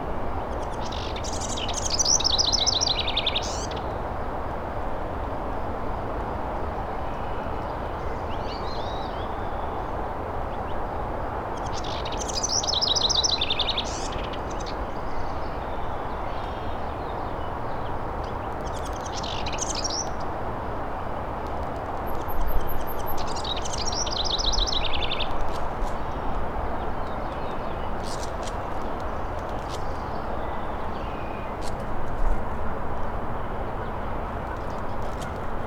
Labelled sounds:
House Wren (Troglodytes aedon)
- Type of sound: song